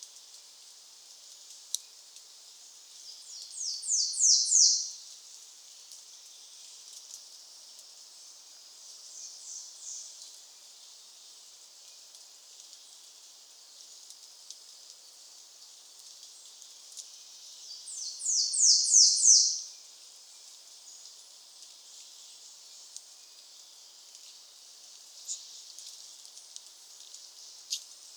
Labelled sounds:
Golden-crowned Warbler (Basileuterus culicivorus)
- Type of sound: song